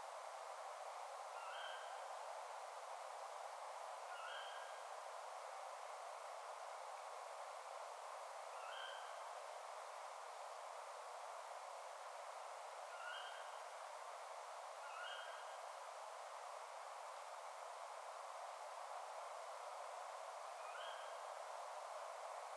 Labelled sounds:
Tawny Owl (Strix aluco)
- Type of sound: call